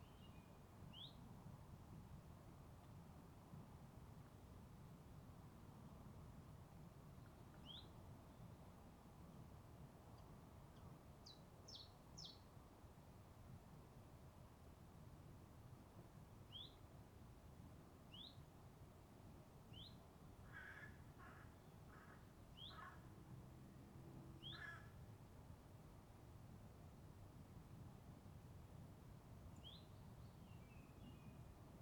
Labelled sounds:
Carrion Crow (Corvus corone)
- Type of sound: call